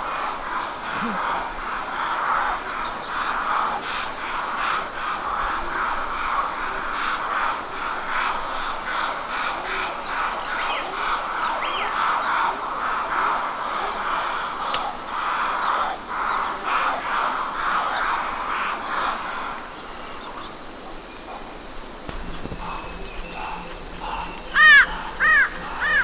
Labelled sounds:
Buff-headed Coucal (Centropus milo)